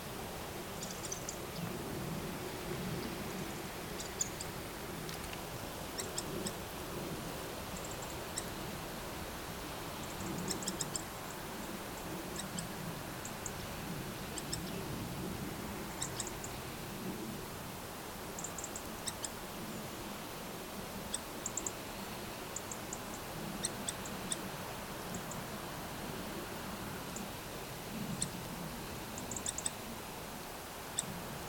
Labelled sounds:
European Robin (Erithacus rubecula)
- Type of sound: aberrant, call
- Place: Glatved Beach, Norddjurs Municipality, Central Denmark Region, Denmark
- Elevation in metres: 0
- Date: 2019-11-03 15:30
- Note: aberrant call